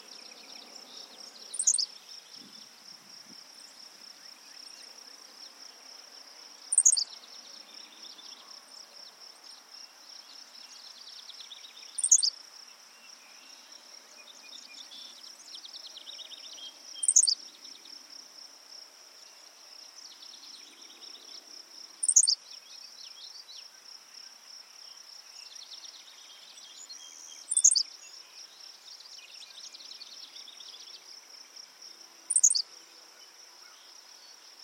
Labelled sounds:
Henslow's Sparrow (Centronyx henslowii)
- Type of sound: song
- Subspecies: henslowii
- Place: Murphy-Hanrehan Park Reserve, pet trails, Scott County, Minnesota, United States
- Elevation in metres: 300
- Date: 2013-06-20 9:15
- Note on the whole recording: Male teed up on mat of grass, singing at length, recording made at close range (~5 meters). Natural intervals. Species was fairly numerous in this meadow and other singing males can just be heard in the background